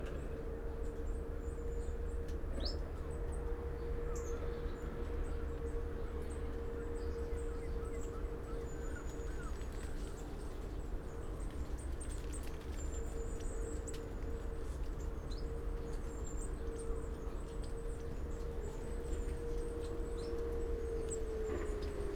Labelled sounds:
Common Chiffchaff (Phylloscopus collybita)
- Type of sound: call
- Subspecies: collybita
- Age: adult
- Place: Filey, North Yorkshire, England, United Kingdom
- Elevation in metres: 50
- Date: 2019-10-15 08:50
- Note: Chiffchaff call ... parabolic ... not filtered ... background noise